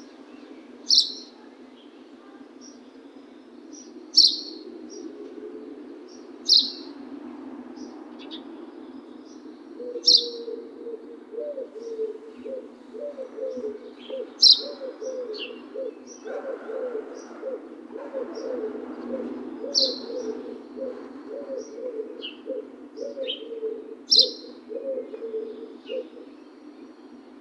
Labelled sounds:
House Sparrow (Passer domesticus)